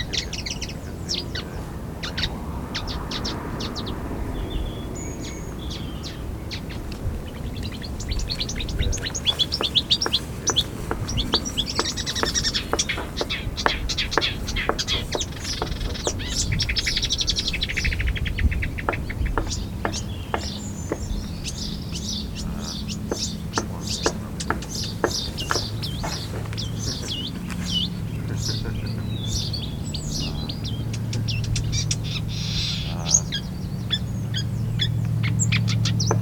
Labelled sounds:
Marsh Warbler (Acrocephalus palustris)
- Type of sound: song